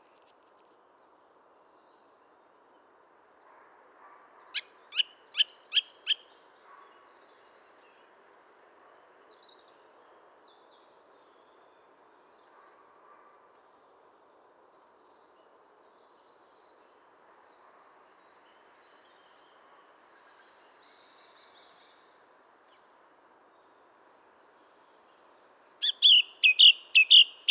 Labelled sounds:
Song Thrush (Turdus philomelos)
- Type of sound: song